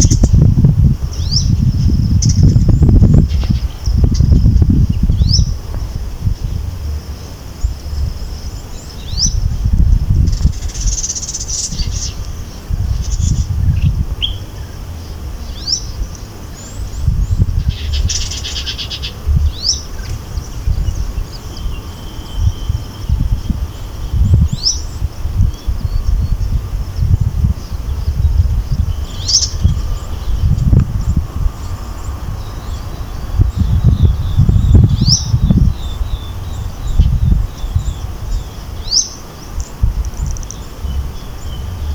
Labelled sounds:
Pygmy Sunbird (Hedydipna platura)